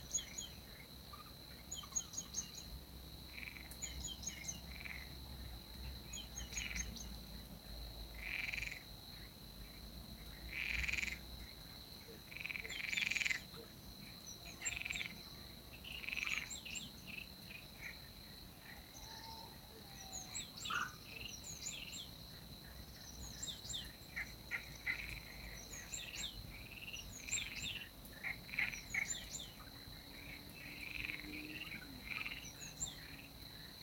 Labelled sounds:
Eurasian Penduline Tit (Remiz pendulinus)
- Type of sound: song